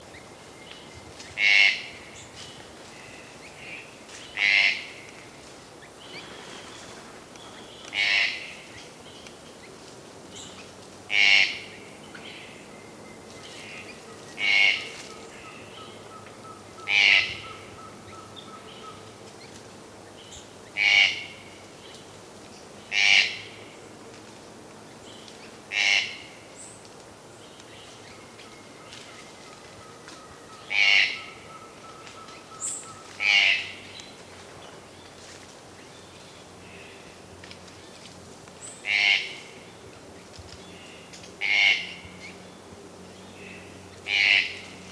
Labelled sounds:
Green-billed Toucan (Ramphastos dicolorus)
- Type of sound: ID certainty 100%. (Archiv. tape 326 side B track 13 seq. A)